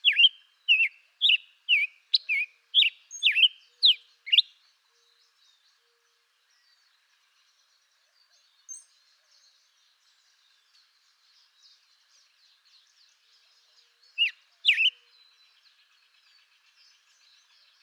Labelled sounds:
Hepatic Tanager (Piranga hepatica)
- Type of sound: subsong